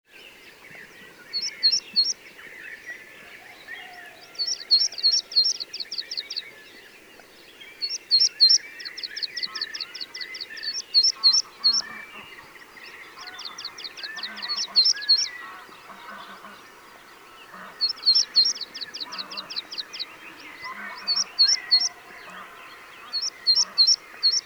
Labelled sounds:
Meadow Pipit (Anthus pratensis)
- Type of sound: song
- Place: Ryholm, Västergötland, Sweden
- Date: 2010-05-02 04:22